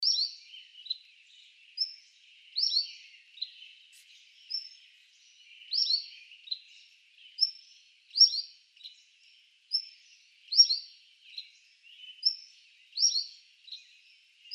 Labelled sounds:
Cordilleran Flycatcher (Empidonax occidentalis)
- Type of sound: song
- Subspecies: hellmayri
- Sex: male
- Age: adult
- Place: Lower Penstemon CG, South Hills, Idaho, United States
- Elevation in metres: 2000
- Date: 2018-06-14 04:25
- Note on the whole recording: different from any recorded before; counter-singing to another; not seen; high in conifer-aspen dense forest, about 15 m up